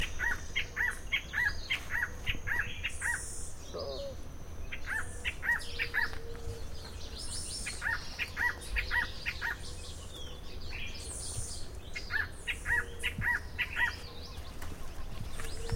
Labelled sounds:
Jet Antbird (Cercomacra nigricans)
- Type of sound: song
- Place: Manglares Churute NR, Guayas, Ecuador
- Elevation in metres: 30
- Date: 2020-02-13 10:36